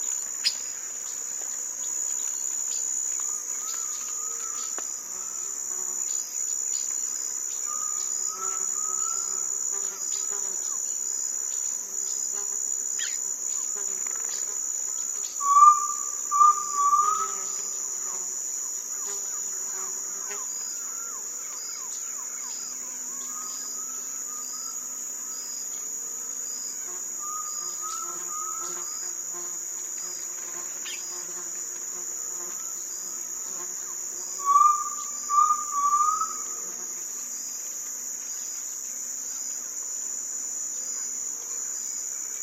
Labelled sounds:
Undulated Tinamou (Crypturellus undulatus)
- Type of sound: song